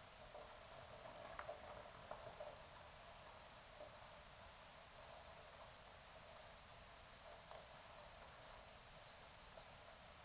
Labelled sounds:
White-rumped Swift (Apus caffer)